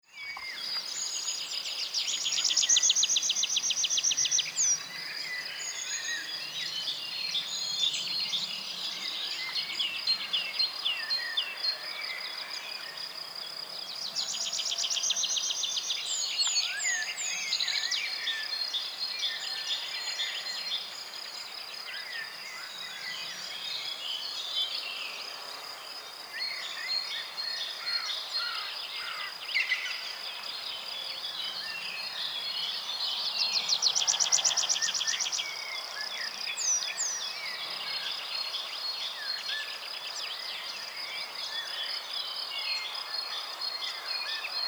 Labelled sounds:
Tree Pipit (Anthus trivialis)
- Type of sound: song
- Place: Naturpark Stromberg-Heuchelberg, Baden-Württemberg, Germany
- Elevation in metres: 280
- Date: 2015-05-04
- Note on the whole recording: Perched on top of tree. Orchard close to forest. Late morning